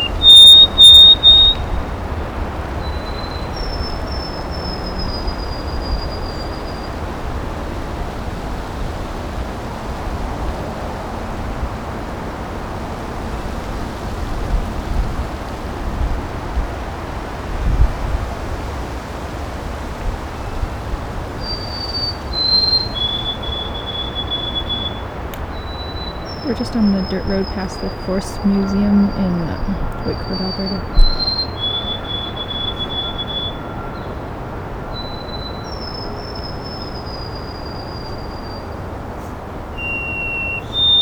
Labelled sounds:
White-throated Sparrow (Zonotrichia albicollis)
- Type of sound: song